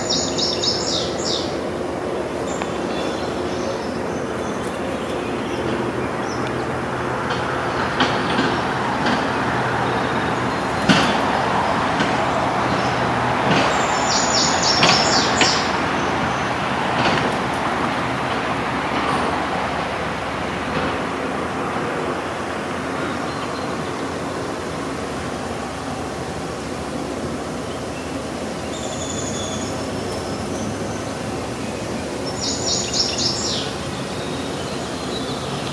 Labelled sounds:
American Goldfinch (Spinus tristis)
- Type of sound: song